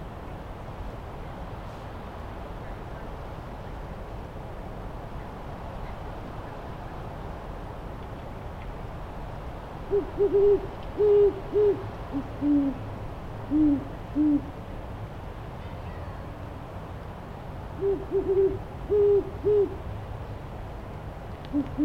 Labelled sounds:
Great Horned Owl (Bubo virginianus)
- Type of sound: song